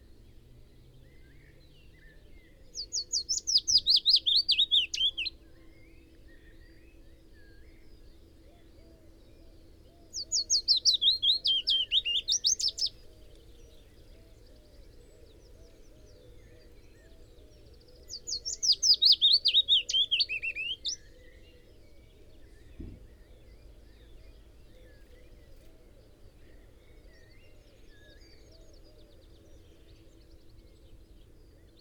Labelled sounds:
Willow Warbler (Phylloscopus trochilus)
- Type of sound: song
- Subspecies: trochilus
- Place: Ryedale District, (near Helperthorpe), North Yorkshire, England, United Kingdom
- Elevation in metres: 80
- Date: 2019-05-30 05:44